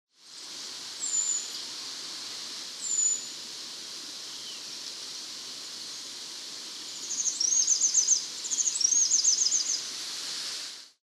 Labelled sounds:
Usambara Double-collared Sunbird (Cinnyris usambaricus)